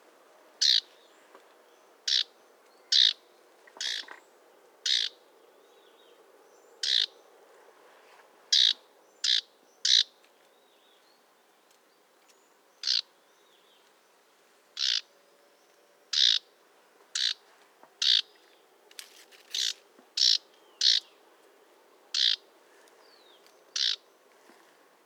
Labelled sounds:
Sunda Bush Warbler (Horornis vulcanius)
- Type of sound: call
- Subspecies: vulcanius
- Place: Sakura Hills, Mount Lawu, Jawa Tengah, Indonesia
- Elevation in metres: 1950
- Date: 2022-07-14 07:30
- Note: Normalised, 12dB HP filt at 800Hz